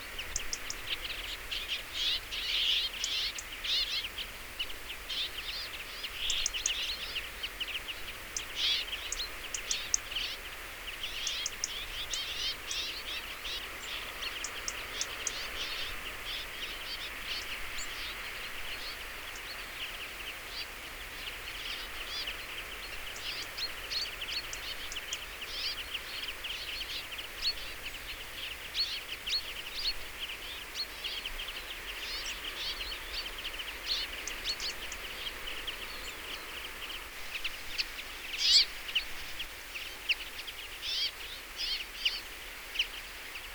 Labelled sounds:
Brambling (Fringilla montifringilla)
- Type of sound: flight call